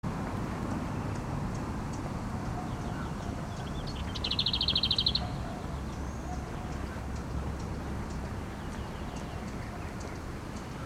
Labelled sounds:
Lesser Whitethroat (Curruca curruca)
- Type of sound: song
- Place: Bashmachnikova St (near Cheboksary), Gorod Cheboksary, Chuvashia, Russian Federation
- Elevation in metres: 160
- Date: 2020-06-13 07:00